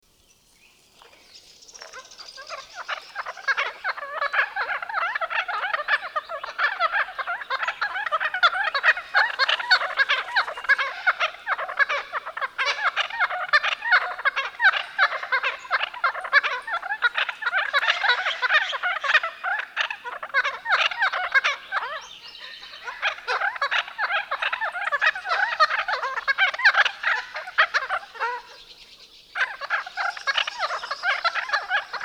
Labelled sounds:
Maroon-fronted Parrot (Rhynchopsitta terrisi)
- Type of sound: call
- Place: El Hondable nesting cliffs, Nuevo León, Mexico
- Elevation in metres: 2400
- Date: 2016-06-08 11:00
- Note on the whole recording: Calls from either a pair or a small group (only seen poorly as they perched in some tall, dense pine trees) giving more musical calls than most heard from the species